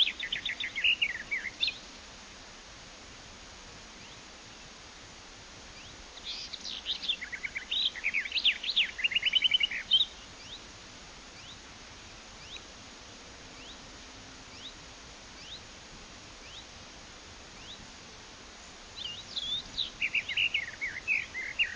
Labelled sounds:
Garden Warbler (Sylvia borin)
- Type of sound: song